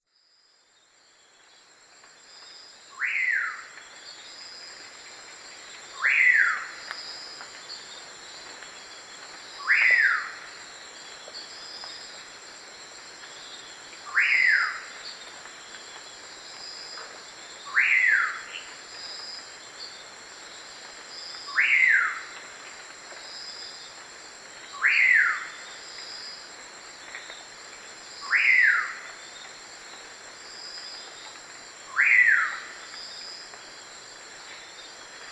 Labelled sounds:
Pauraque (Nyctidromus albicollis)
- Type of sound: song
- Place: Snowy Cotinga House, Changuinola, Provincia de Bocas del Toro, Panama
- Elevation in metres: 40
- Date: 2023-12-14 04:34